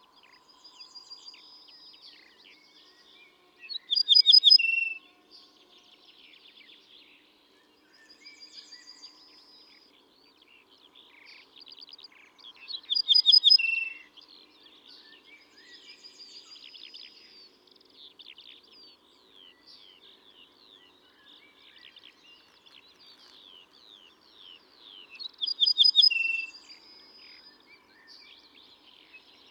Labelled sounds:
Ortolan Bunting (Emberiza hortulana)
- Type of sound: song